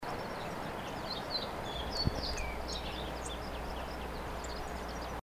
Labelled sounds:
Slate-colored Fox Sparrow (Passerella schistacea)
- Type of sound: song
- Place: Portal, Arizona, United States
- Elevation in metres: 1400
- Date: 2010-02-28 17:07
- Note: 2nd cut today; one of a series of messy to poor cuts; this taxon is somewhat rare in this region, and recordings from birds wintering in Arizona must be rare, and might someday shed some light on the origin; three birds were wintering in this area, so recordings may not be of same individual